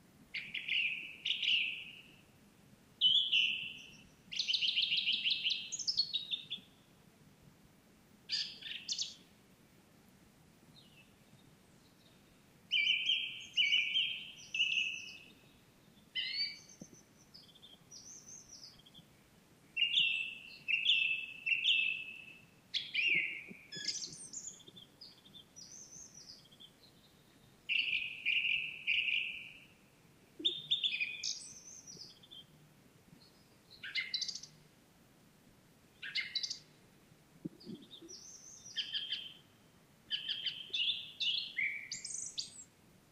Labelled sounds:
Song Thrush (Turdus philomelos)
- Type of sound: song